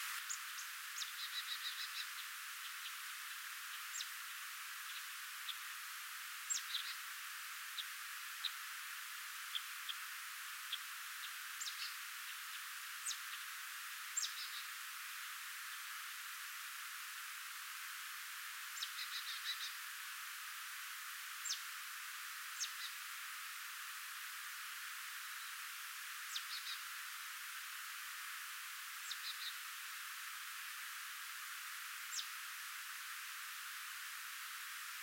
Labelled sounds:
Marsh Tit (Poecile palustris)
- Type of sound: call
- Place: Siebentischwald, Augsburg, Bavarian Swabia, Bavaria(negra I), Germany
- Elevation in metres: 500
- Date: 2016-01-20 14:00
- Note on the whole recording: "scolding & call" -- in mixed forest -- sound was trapped